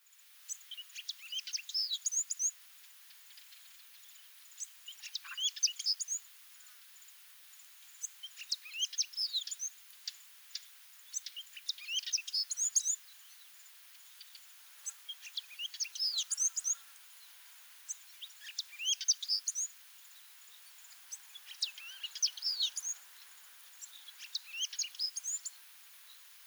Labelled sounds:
Red-cheeked Cordon-bleu (Uraeginthus bengalus)
- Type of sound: song
- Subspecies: bengalus
- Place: Lac Tanma, Thies, Senegal
- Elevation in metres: 0
- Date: 2016-12-11 10:30